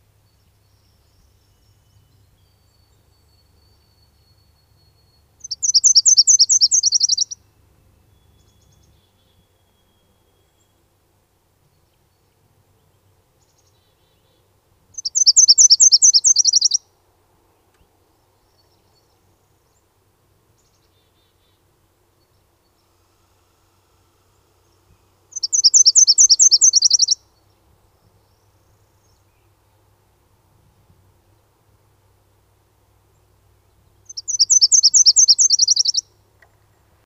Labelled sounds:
Nashville Warbler (Leiothlypis ruficapilla)
- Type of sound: song